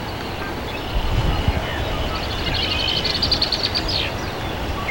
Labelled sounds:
Red-winged Blackbird (Agelaius phoeniceus)
- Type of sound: call
- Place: Michigan, Pte. Mouillee SGA, United States
- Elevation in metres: 175
- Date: 2007-05-29